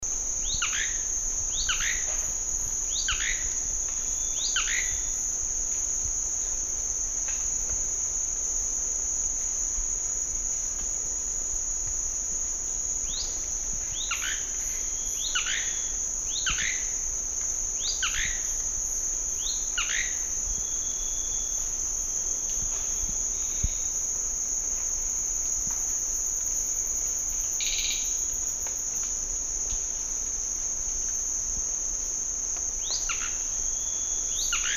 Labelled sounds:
Blue-crowned Manakin (Lepidothrix coronata)
- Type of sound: call, song
- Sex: male
- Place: Tapauá, Amazonas, Brazil
- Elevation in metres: 30
- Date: 2012-08-14 09:30